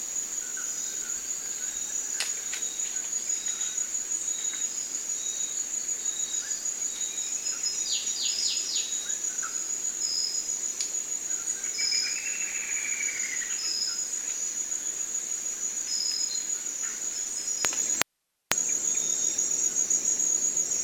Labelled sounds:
Bahia Antwren (Herpsilochmus pileatus)
- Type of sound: song